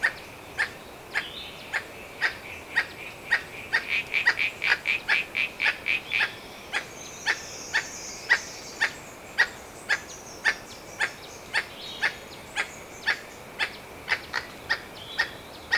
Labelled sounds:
White-throated Toucanet (Aulacorhynchus albivitta)